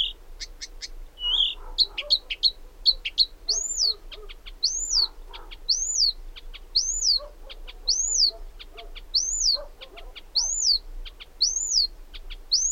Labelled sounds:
Blyth's Reed Warbler (Acrocephalus dumetorum)
- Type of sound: song